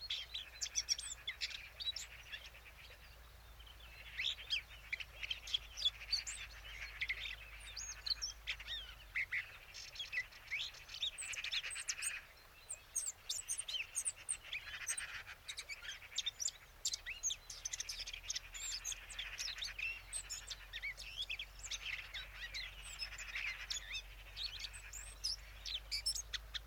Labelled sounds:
Eurasian Blackcap (Sylvia atricapilla)
- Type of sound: song